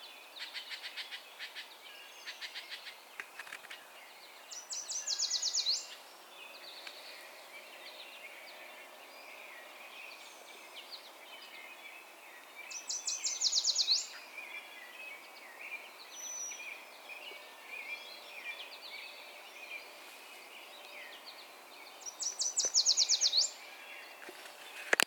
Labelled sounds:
American Yellow Warbler (Setophaga aestiva)
- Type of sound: song